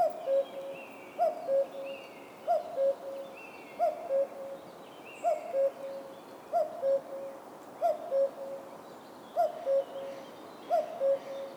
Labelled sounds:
Common Cuckoo (Cuculus canorus)
- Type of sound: song